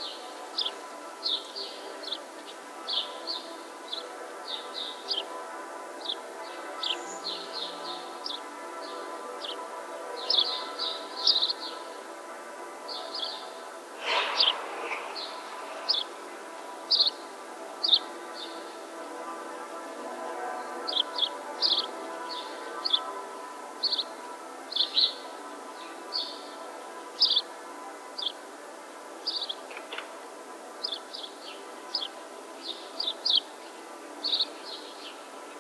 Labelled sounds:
House Sparrow (Passer domesticus)